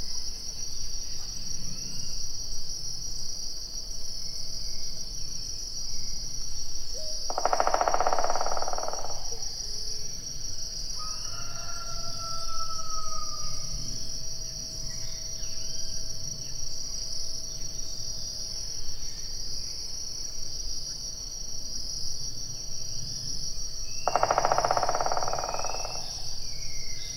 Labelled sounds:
Lineated Woodpecker (Dryocopus lineatus)
- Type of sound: drumming